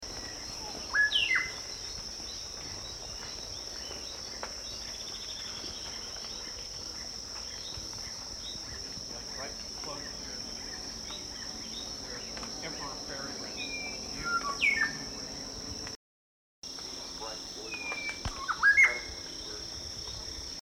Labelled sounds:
Variable Shrikethrush (Colluricincla fortis)
- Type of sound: song
- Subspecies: despecta
- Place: Vanapa River area, Central Province, Papua New Guinea
- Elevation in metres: 30
- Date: 1996-08-02
- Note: Reference: NG1: 4:37-4:57-